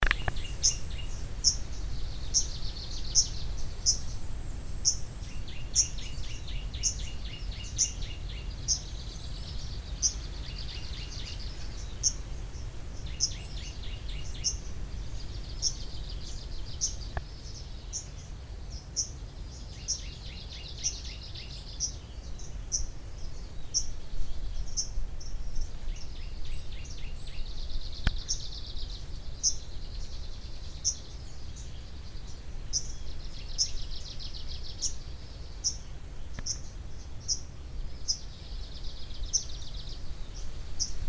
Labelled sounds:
Arctic Warbler (Phylloscopus borealis)
- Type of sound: call, song
- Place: Hanoi, Vietnam
- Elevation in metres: 20
- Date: 2015-05-02 09:30
- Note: Passage migrant Mostly call